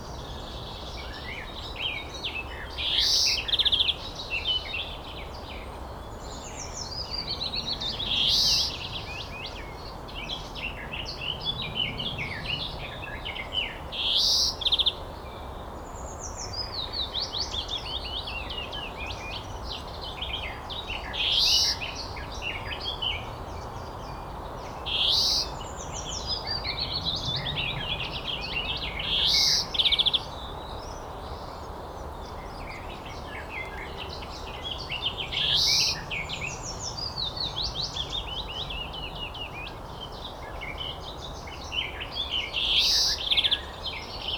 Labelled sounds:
European Greenfinch (Chloris chloris)